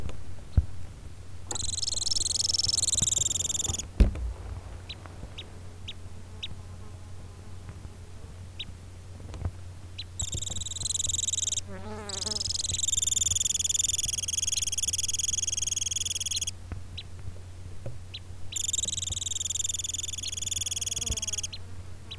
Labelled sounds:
Plain-mantled Tit-Spinetail (Leptasthenura aegithaloides)
- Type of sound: song
- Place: Sajama NP, Oruro, BO, Bolivia
- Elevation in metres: 4300
- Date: 2005-12-08 07:40